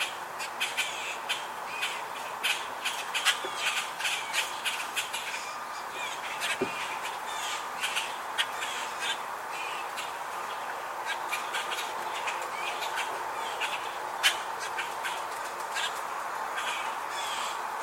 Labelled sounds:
Common Grackle (Quiscalus quiscula)
- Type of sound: flight call